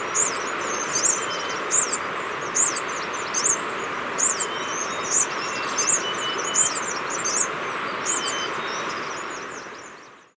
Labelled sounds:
Rufous-chested Tanager (Thlypopsis ornata)
- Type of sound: dawn song